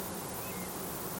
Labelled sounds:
European Golden Plover (Pluvialis apricaria)
- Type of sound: nocturnal flight call
- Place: Amersfoort, Amersfoort, Utrecht, Netherlands
- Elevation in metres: 30
- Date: 2021-03-09 23:13
- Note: Any clue? Perhaps a Tringa? Picked up on night recording from rooftop. Thanks for your help